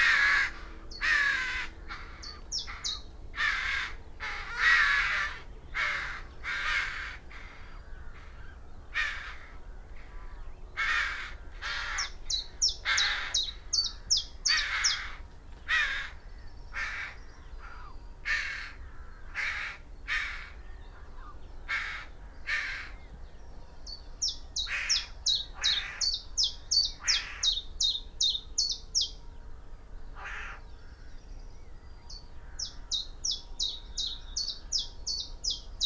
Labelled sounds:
Carrion Crow (Corvus corone)